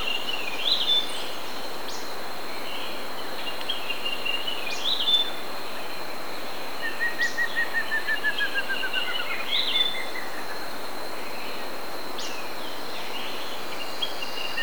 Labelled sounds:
Plain Antvireo (Dysithamnus mentalis)
- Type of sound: song